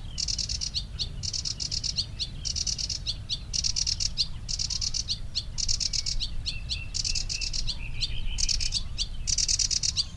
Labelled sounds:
Sedge Warbler (Acrocephalus schoenobaenus)
- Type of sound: song